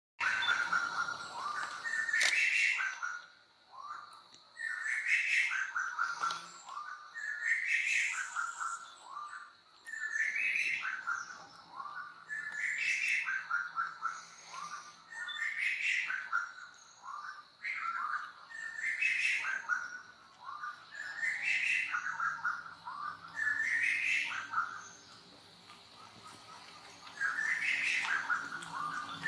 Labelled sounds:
White-crested Laughingthrush (Garrulax leucolophus)
- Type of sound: call
- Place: Sitabani Wildlife Reserve, Nainital, Uttarakhand, India
- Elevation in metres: 900
- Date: 2019-10-29 07:42
- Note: Group of several white throated laughingthrush calling while foraging in sal forest of Sitabani Wildlife Reserve